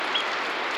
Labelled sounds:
Eurasian Oystercatcher (Haematopus ostralegus)
- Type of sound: nocturnal flight call
- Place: Île-de-Sein, Finistère, Bretagne, France
- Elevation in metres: 0
- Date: 2019-10-08 01:00